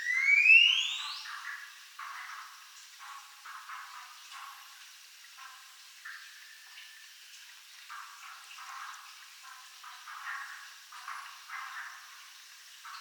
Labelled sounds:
Highland Guan (Penelopina nigra)
- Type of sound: song